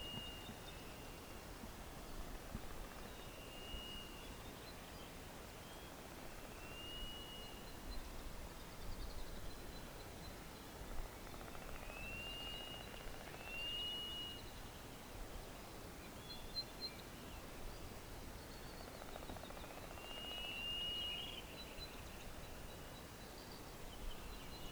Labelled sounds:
Eastern Clapper Lark (Mirafra fasciolata)
- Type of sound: call